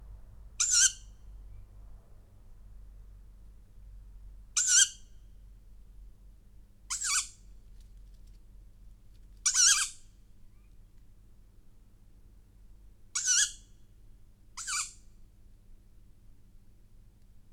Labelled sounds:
Tawny Owl (Strix aluco)
- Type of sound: call
- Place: Ryedale District (near Helperthorpe), North Yorkshire, England, United Kingdom
- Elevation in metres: 80
- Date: 2012-07-12 23:10